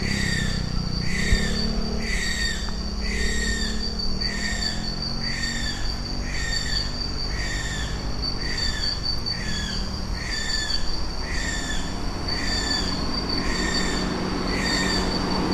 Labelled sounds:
Eastern Barn Owl (Tyto javanica)
- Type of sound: call
- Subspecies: sumbaensis
- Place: Km 70, Lewa-Waikabubak Hwy, Sumba, Indonesia
- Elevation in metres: 500
- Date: 2014-07-26 18:24
- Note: Calling near nesting hole inside forest